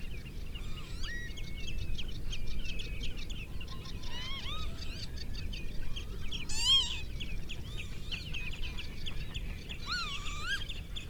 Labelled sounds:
Northern Lapwing (Vanellus vanellus)